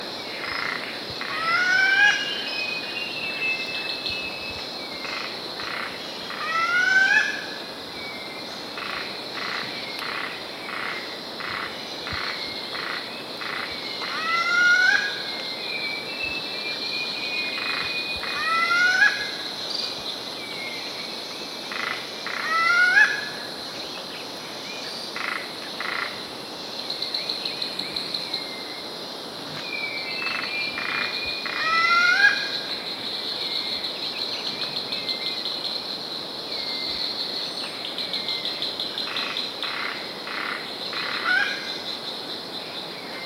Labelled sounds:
Guianan Toucanet (Selenidera piperivora)
- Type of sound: call
- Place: Lower escalera, Bolivar, Venezuela
- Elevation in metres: 200
- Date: 2002-08-02 06:30
- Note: ID certainty 100%. (Archiv. tape 158 side A track 9 seq. B)